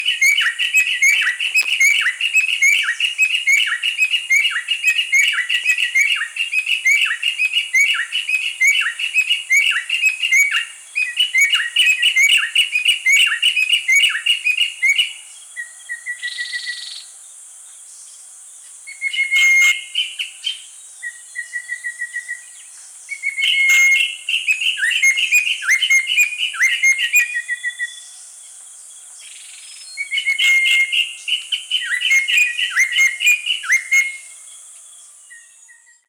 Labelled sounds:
Rusty-breasted Wren-Babbler (Gypsophila rufipectus)
- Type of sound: song
- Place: Silahi Sabungan, Kabupaten Dairi, Sumatera Utara, Indonesia
- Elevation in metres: 1700
- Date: 2019-09-15 09:00